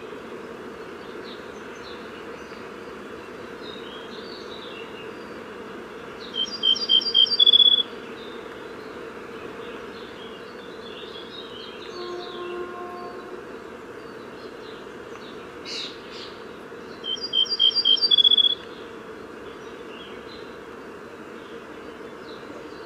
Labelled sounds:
Ortolan Bunting (Emberiza hortulana)
- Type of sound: song